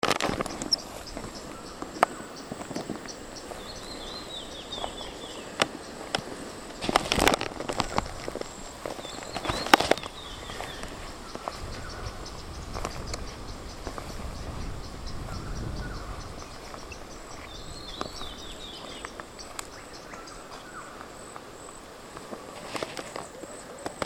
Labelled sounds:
Pygmy Longbill (Oedistoma pygmaeum)
- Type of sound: call
- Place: Varirata National Park, National Capital District, Papua New Guinea
- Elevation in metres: 850
- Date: 2013-07-31 13:00
- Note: This is the only vocalization i have ever heard from this species, the typical quiet clicking series, it does not seem to have a song as such. This call is given by foraging birds, in this case 2 individuals quite low down in flowering figs by the car park